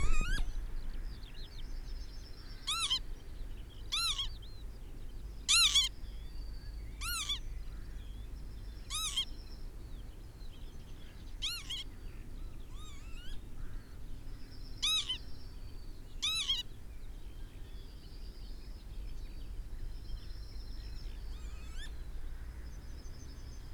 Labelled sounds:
Northern Lapwing (Vanellus vanellus)
- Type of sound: call
- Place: Ryedale District (near Helperthorpe), North Yorkshire, England, United Kingdom
- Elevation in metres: 80
- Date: 2013-05-20 05:43